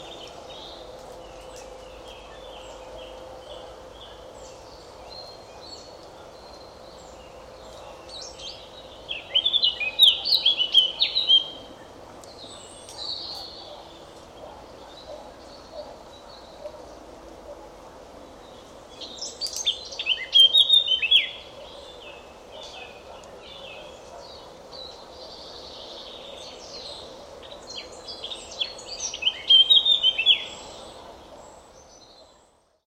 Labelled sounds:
Eurasian Blackcap (Sylvia atricapilla)
- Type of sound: song